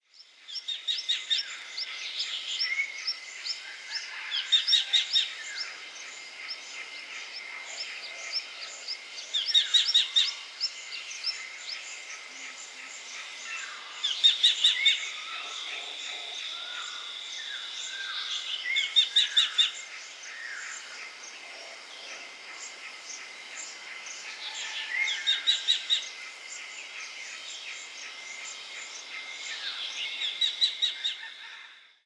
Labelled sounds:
Collared Kingfisher (Todiramphus chloris)
- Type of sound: call
- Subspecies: collaris
- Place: St. Paul's Subterranean national park, Palawan, Philippines
- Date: 1985-04-05 08:00